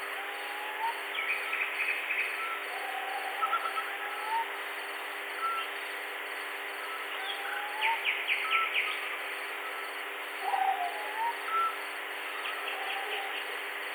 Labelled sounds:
Tawny Owl (Strix aluco)
- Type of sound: song